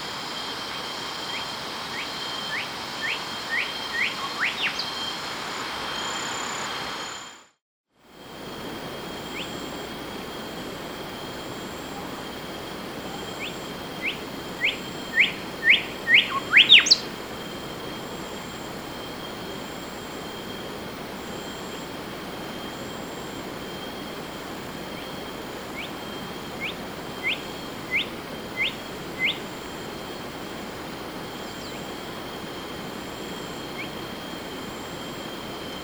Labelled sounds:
Golden-backed Whistler (Pachycephala aurea)